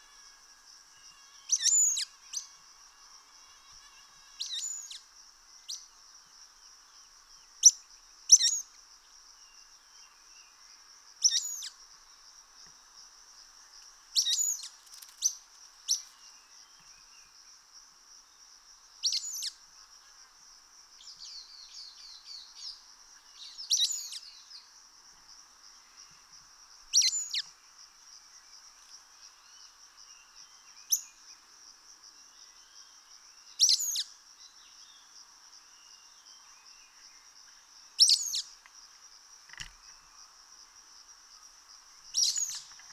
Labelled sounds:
Sulphur-bellied Flycatcher (Myiodynastes luteiventris)
- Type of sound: song